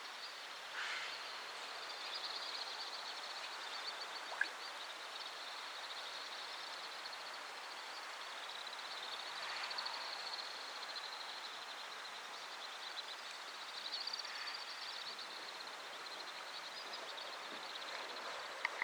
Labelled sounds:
Alpine Swift (Tachymarptis melba)
- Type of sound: call